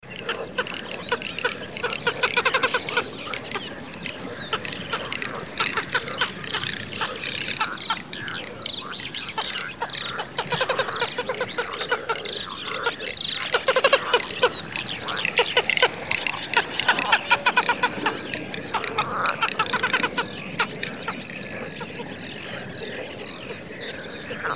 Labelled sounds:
Garganey (Spatula querquedula)
- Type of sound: call
- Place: Grądy, łomżyński, Podlaskie Voivodeship, Poland
- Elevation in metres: 100
- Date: 2012-05-02 04:30